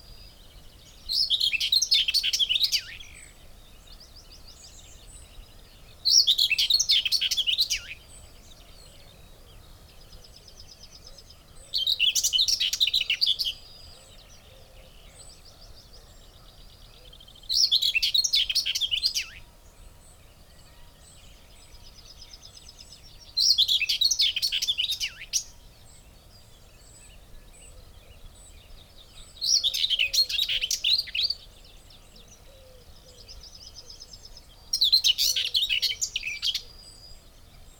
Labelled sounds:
Common Whitethroat (Curruca communis)
- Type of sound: song